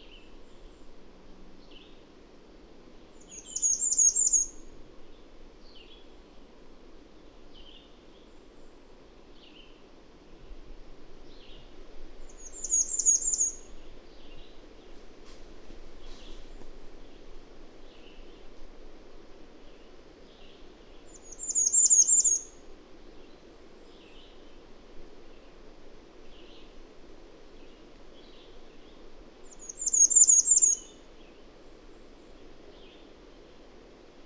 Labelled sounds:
Bay-breasted Warbler (Setophaga castanea)
- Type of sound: song